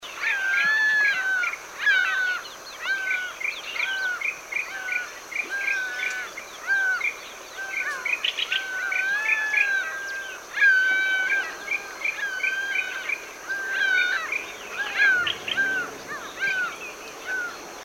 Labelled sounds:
Lesser Fish Eagle (Haliaeetus humilis)
- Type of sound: call
- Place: Dikhala, Corbett NP, Uttaranchal, India
- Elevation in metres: 420
- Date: 2007-11-30 12:00
- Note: Two birds circling in the sky